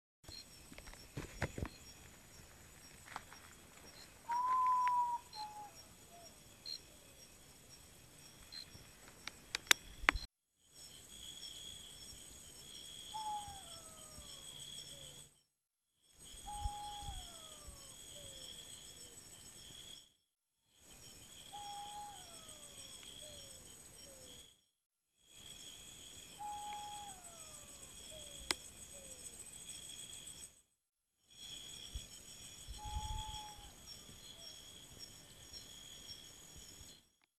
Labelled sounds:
Common Potoo (Nyctibius griseus)
- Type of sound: song
- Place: Caatinga do riacho da Izabel-Pão de Açúcar-Alagoas-Brasil, Brazil
- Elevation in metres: 300
- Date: 2012-04-06 00:19